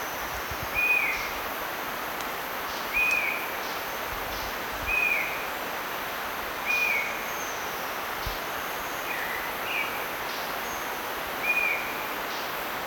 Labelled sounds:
White-chested Alethe (Chamaetylas fuelleborni)
- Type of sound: call